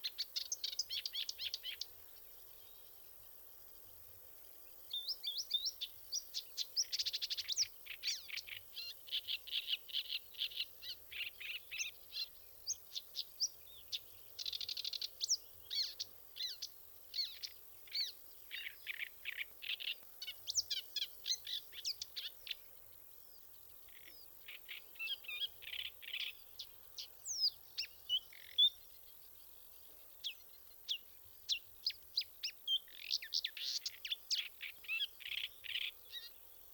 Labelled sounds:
Marsh Warbler (Acrocephalus palustris)
- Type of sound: song